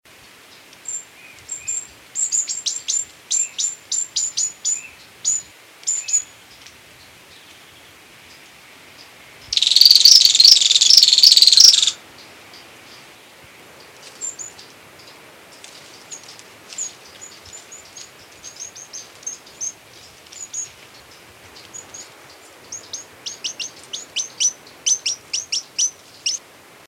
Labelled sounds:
Thorn-tailed Rayadito (Aphrastura spinicauda)
- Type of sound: alarm call,call
- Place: Río Lenca, Parque Nacional Alerce Andino, Llanquihue, Los Lagos, Chile
- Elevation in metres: 150
- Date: 2020-02-27 19:01
- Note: DCB 802-1f